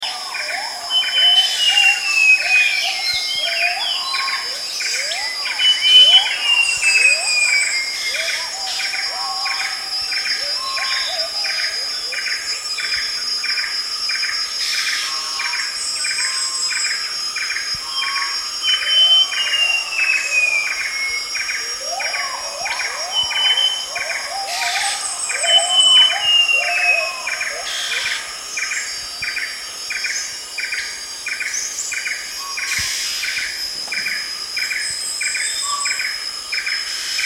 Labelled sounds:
Moustached Babbler (Malacopteron magnirostre)
- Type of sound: song
- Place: Bala, Thailand
- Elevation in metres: 80
- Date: 2018-04-25 09:00